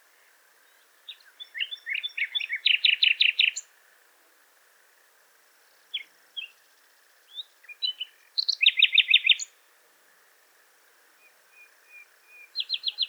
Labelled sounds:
Common Nightingale (Luscinia megarhynchos)
- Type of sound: song